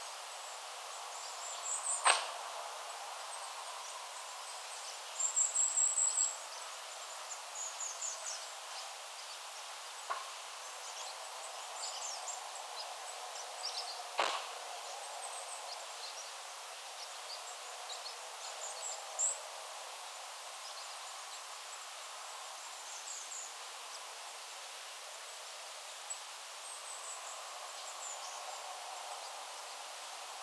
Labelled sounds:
Goldcrest (Regulus regulus)